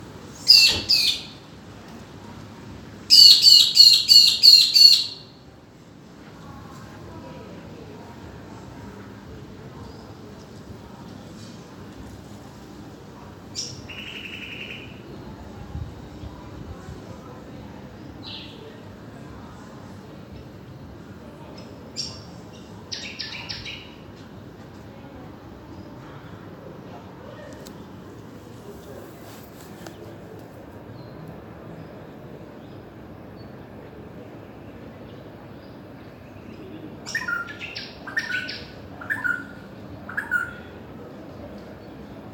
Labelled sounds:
Magpie-lark (Grallina cyanoleuca)
- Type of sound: song
- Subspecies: neglecta
- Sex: female
- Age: adult
- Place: Charles Darwin University, Darwin Municipality, Northern Territory, Australia
- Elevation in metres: 10
- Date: 2021-09-07 11:47